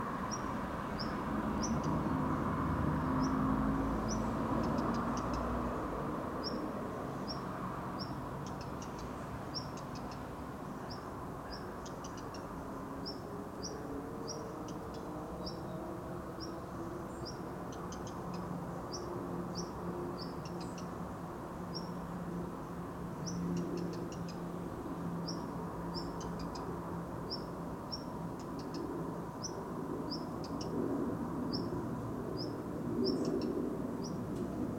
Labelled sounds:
Black Redstart (Phoenicurus ochruros)
- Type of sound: call
- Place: Coudray, Mayenne, Pays de la Loire, France
- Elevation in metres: 70
- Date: 2022-09-06 08:00